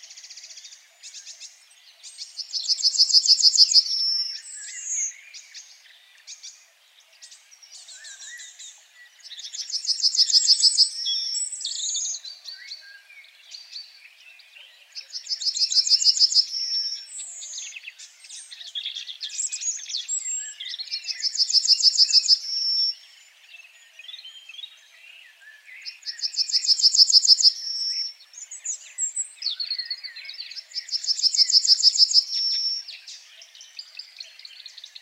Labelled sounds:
Yellowhammer (Emberiza citrinella)
- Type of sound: song